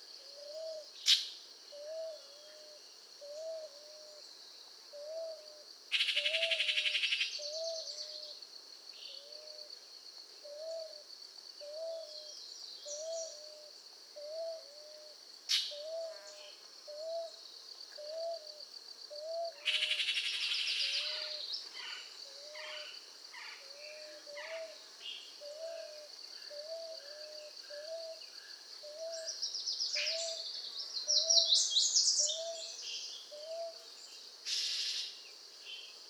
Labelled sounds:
Common Ground Dove (Columbina passerina)
- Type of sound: song